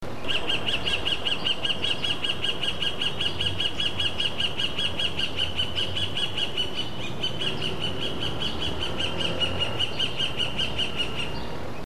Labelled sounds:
Roadside Hawk (Rupornis magnirostris)
- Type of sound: alarm call
- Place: Londrina - PR, Brazil
- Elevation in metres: 600
- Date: 2009-12-01 12:04